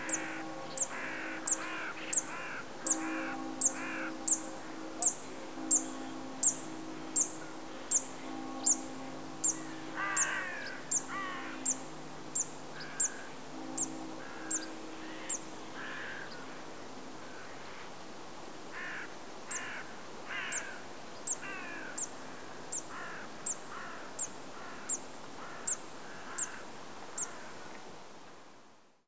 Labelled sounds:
Zitting Cisticola (Cisticola juncidis)
- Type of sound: song